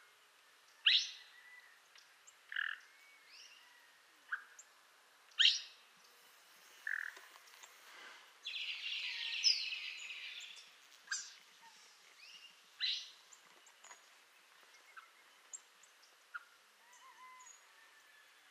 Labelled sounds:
Blue Mockingbird (Melanotis caerulescens)
- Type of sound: song